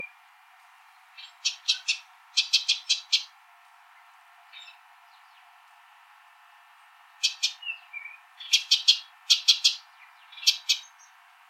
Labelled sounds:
Amethyst Sunbird (Chalcomitra amethystina)
- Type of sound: call
- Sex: male
- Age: adult
- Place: City of Matlosana (near Klerksdorp), Southern DC, North West, South Africa
- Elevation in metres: 1300
- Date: 2021-04-25 15:00
- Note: Bird collecting nectar at Wild Dagga flowers in suburban garden